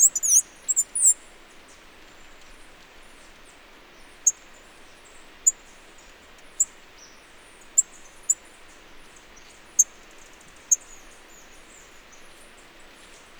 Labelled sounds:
Black-chinned Mountain Tanager (Anisognathus notabilis)